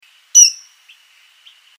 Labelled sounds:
White-browed Piculet (Sasia ochracea)
- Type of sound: call
- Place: Tam Dao National Park, Vietnam
- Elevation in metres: 1100
- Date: 2010-03-22
- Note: single call